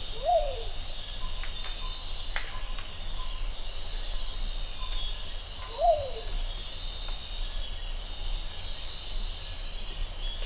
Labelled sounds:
Long-tailed Potoo (Nyctibius aethereus)
- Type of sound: song